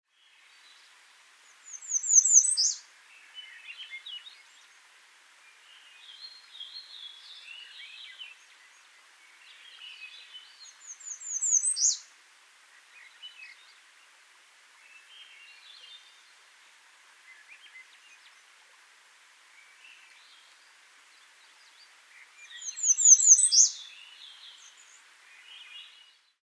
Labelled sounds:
American Redstart (Setophaga ruticilla)
- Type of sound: song
- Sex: male
- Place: Forêt Montmorency, La Côte-de-Beaupré, Québec, Canada
- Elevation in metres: 750
- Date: 2016-06-11 11:02
- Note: Habitat: young coniferous forest, young mixed forest